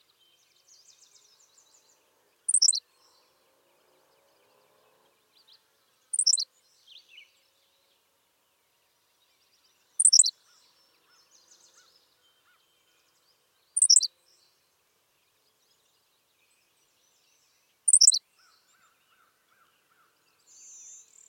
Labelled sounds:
Henslow's Sparrow (Centronyx henslowii)
- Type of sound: song